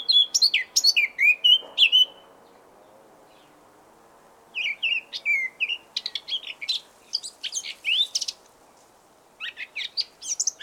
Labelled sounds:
Eurasian Blackcap (Sylvia atricapilla)
- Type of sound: song